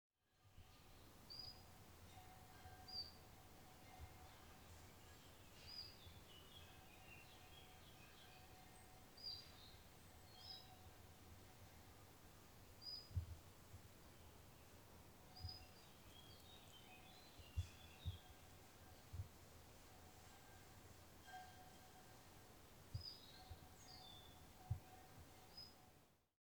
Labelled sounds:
Collared Flycatcher (Ficedula albicollis)
- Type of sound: call
- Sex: male
- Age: adult
- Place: Opi, Province of L'Aquila, Abruzzo, Italy
- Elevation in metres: 1400
- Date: 2022-06-24 11:30